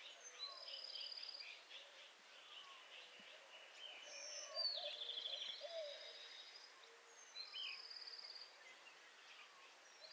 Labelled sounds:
Montezuma Quail (Cyrtonyx montezumae)
- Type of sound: call